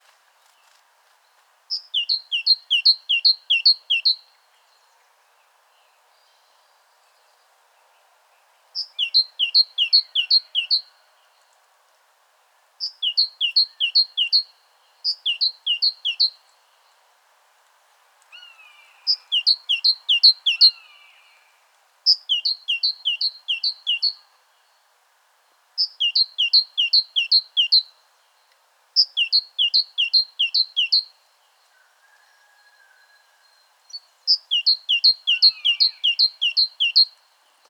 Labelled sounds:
Great Tit (Parus major)
- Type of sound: song
- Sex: male
- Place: Bonrepos, Hautes-Pyrénées, Occitanie, France
- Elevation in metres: 500
- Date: 2018-02-15 12:30
- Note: Parabole wildtronic + Zoom H6 High pass 600